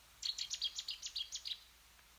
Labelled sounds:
Cetti's Warbler (Cettia cetti)
- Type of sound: song
- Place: Rrethi i Lezhës, Qarku i Lezhës, Albania
- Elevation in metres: 0
- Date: 2017-10-19 14:30